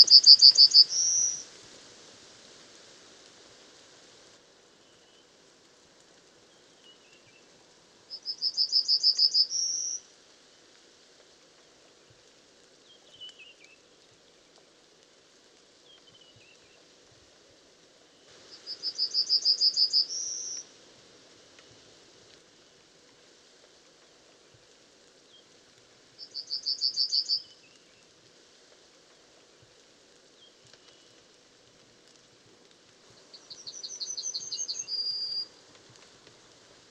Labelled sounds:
Yellowhammer (Emberiza citrinella)
- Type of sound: Song
- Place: Vaggatem, Pasvik, Norway
- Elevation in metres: 200
- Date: 2012-06-27 05:45